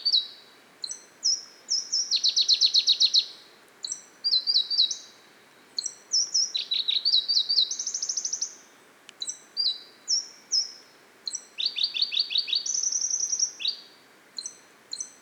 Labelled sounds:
Pallas's Leaf Warbler (Phylloscopus proregulus)
- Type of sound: song